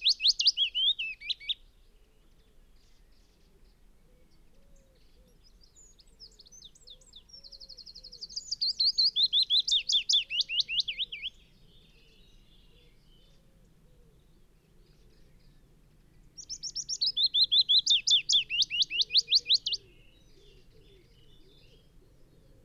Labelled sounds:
Willow Warbler (Phylloscopus trochilus)
- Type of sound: song